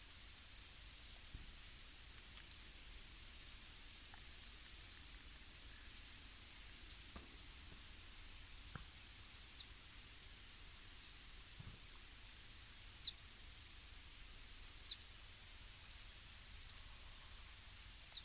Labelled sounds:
Zitting Cisticola (Cisticola juncidis)